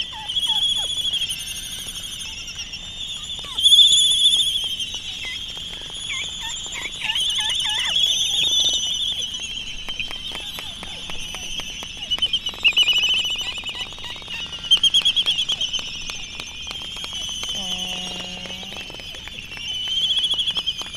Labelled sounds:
Laysan Albatross (Phoebastria immutabilis)